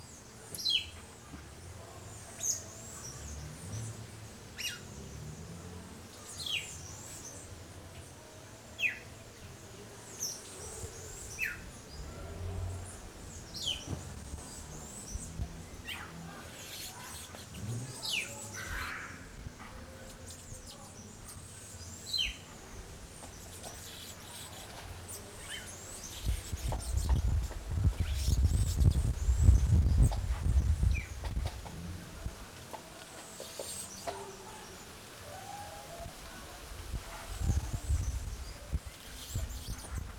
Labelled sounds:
Pearly-eyed Thrasher (Margarops fuscatus)
- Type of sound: song
- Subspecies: fuscatus
- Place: Windwardside, Saba, Netherlands
- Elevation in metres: 420
- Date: 2013-02-24 16:15
- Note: Also at Daphne Cottage. Close and loud but wind and background noise. Likely some adjusting of volume during recording for wind. Note also muffled song-type from BANA, with ~3 examples beginning at 0:16